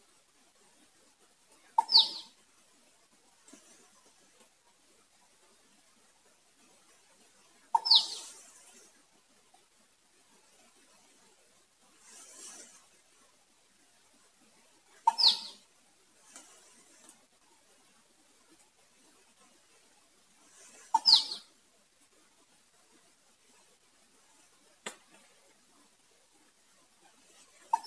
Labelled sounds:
Musk Duck (Biziura lobata)
- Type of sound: call
- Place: Rocky Gully, Shire of Plantagenet, Western Australia, Australia
- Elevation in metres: 170
- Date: 2019-08-22 05:25
- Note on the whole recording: Nocturnal, two cain of repetitive calls placed one behind other